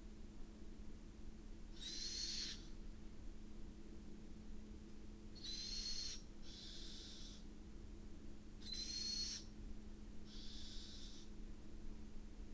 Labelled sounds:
Little Owl (Athene noctua)
- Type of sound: call